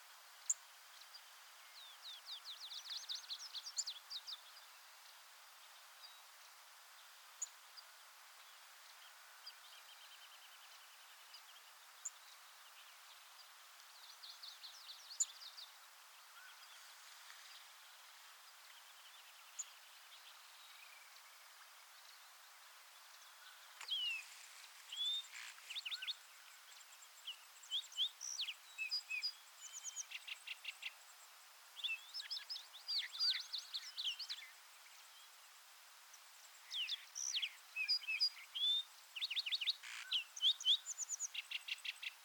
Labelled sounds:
Lark Sparrow (Chondestes grammacus)